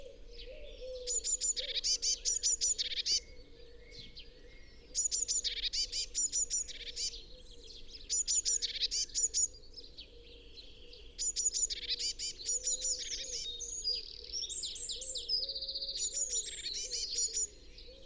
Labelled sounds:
Eurasian Blue Tit (Cyanistes caeruleus)
- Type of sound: song
- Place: Ryedale District (near Helperthorpe), North Yorkshire, England, United Kingdom
- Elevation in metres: 80
- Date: 2016-04-23 05:44